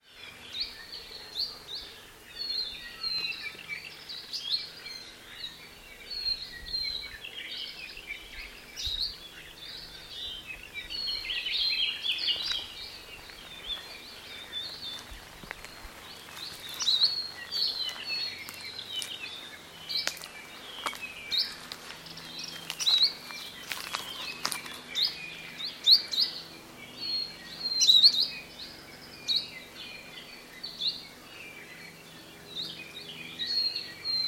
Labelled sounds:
Hawaii Akepa (Loxops coccineus)
- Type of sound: call
- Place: United States Station 26-2, Kipuka Ahiu, Powerline Road, Hawaii County, Hawaii, United States
- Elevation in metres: 1700
- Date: 2010-01-10 14:14